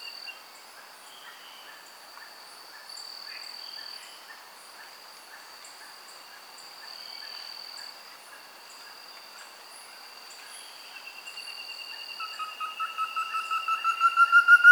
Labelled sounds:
Black-headed Antthrush (Formicarius nigricapillus)
- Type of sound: song